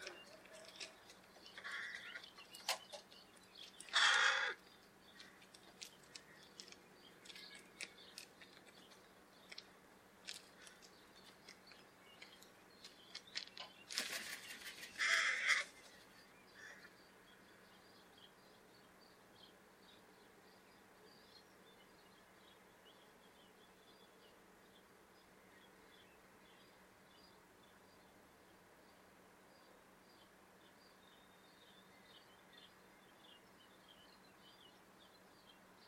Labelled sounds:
Hooded Crow (Corvus cornix)